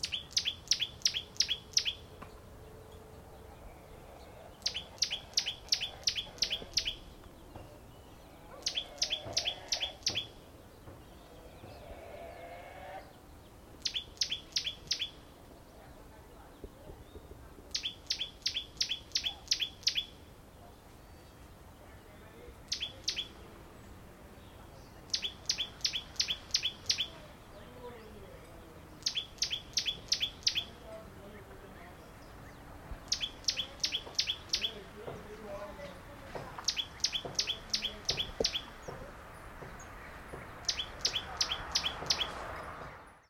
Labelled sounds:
Green-backed Camaroptera (Camaroptera brachyura)
- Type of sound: song